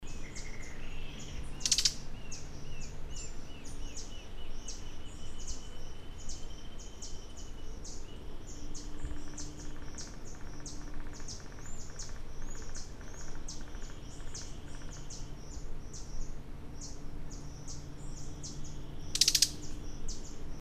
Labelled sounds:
Red-billed Scythebill (Campylorhamphus trochilirostris)
- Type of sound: call
- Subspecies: venezuelensis
- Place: Finca Ramírez, vereda Ayacucho, San Cayetano, Norte de Santander, Colombia
- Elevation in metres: 550
- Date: 2009-12-20 07:00
- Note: The same individual XC298624 after playback. BSA 775